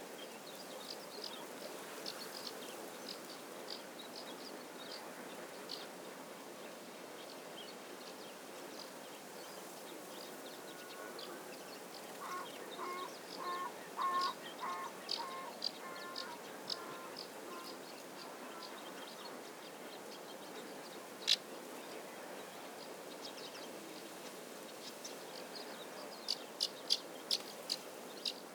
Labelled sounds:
Rock Martin (Ptyonoprogne fuligula)
- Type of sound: flight call